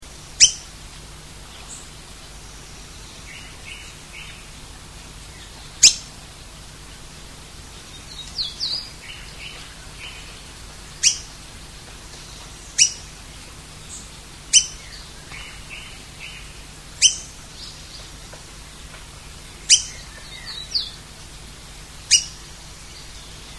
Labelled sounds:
White-throated Spadebill (Platyrinchus mystaceus)
- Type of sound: call
- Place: Parque do Zizo, Sao Paulo State, Brazil
- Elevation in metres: 630
- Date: 2005-11-21 8:10